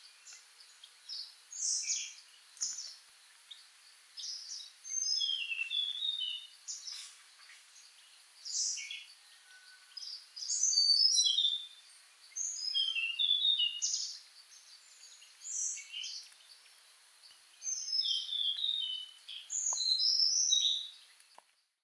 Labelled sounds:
Hainan Blue Flycatcher (Cyornis hainanus)
- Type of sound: song